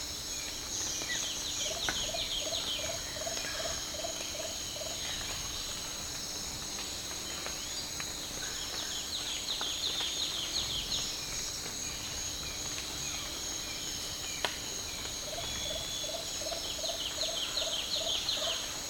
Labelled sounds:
Lemon-throated Barbet (Eubucco richardsoni)